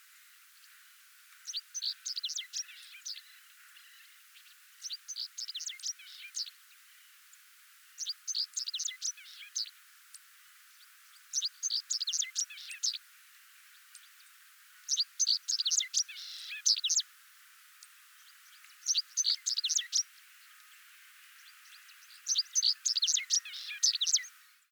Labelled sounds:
Correndera Pipit (Anthus correndera)
- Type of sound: song